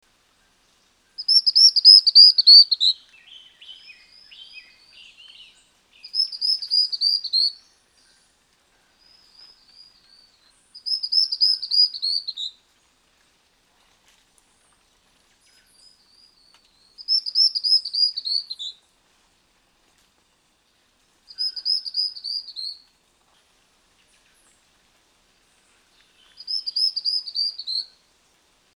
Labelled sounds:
Squamate Antbird (Myrmoderus squamosus)
- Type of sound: song
- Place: Intervales State Park, Sao Paolo, Brazil
- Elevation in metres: 850
- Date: 2014-09-30 16:30
- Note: song in response to playback from a bird moving on the ground in tall secondary forest